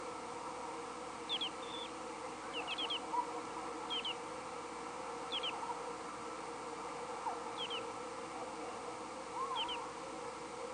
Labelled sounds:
Short-billed Dowitcher (Limnodromus griseus)
- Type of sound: flight call
- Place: East Marlborough (near Kennett Square), Chester County, Pennsylvania, United States
- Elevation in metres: 110
- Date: 2015-05-23 21:00
- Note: Tu-tu calls unlike LEYE